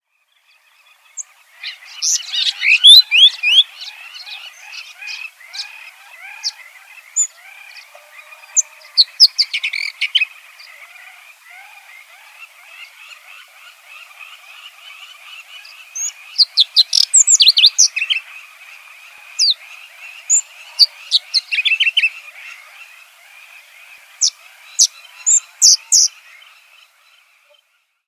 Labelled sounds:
Sabota Lark (Calendulauda sabota)
- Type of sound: song
- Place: Maquassi Hills Local Municipality (near Witpoort), Southern DC, North West, South Africa
- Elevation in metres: 1400
- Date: 2020-12-18 07:00